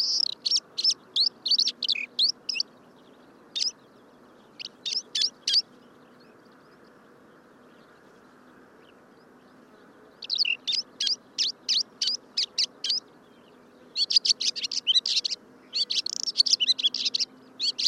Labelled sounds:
Calandra Lark (Melanocorypha calandra)
- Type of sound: song